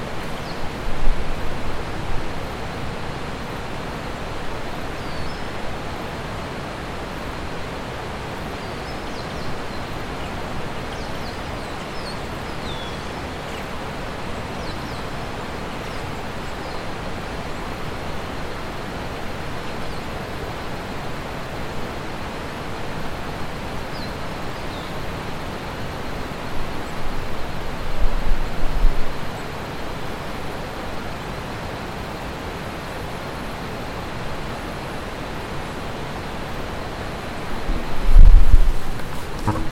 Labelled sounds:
Red-bellied Grackle (Hypopyrrhus pyrohypogaster)
- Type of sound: call